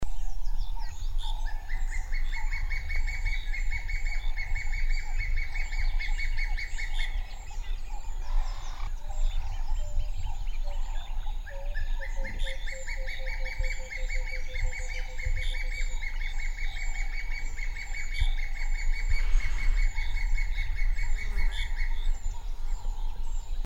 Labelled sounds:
Bradfield's Hornbill (Lophoceros bradfieldi)
- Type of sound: call
- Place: Hwange, Matabeleland North Province, Zimbabwe
- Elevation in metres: 1000
- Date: 2016-12-19 08:30
- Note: Recording normalised in Adobe Audition and amplified slightly. The habitat was fairly dense teak (Baikiaea pkurijura) woodland